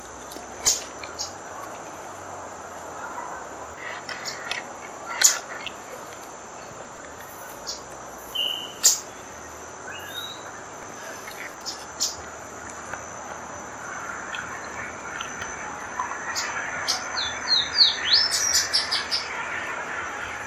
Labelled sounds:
Golden-crowned Warbler (Basileuterus culicivorus)
- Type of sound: song
- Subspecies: hypoleucus
- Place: Bonito, Mato Grosso do Sul State, Brazil
- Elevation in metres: 500
- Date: 2019-03-02 17:51